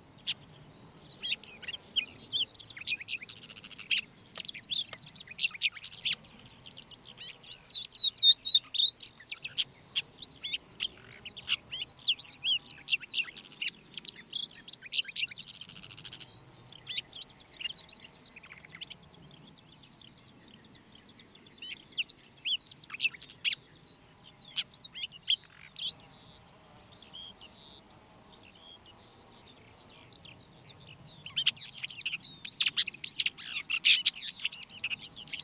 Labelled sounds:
Red-backed Shrike (Lanius collurio)